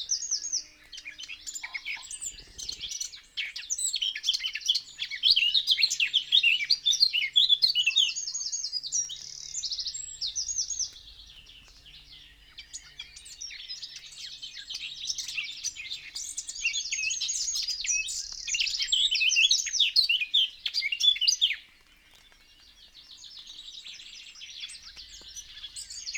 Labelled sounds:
Eurasian Blackcap (Sylvia atricapilla)
- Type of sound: song